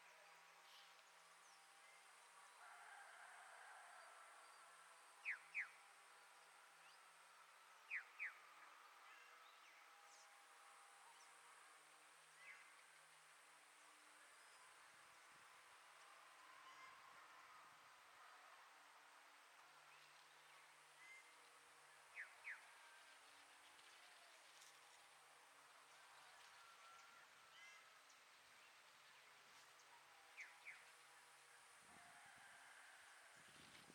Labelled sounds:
Black-chested Jay (Cyanocorax affinis)
- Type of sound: call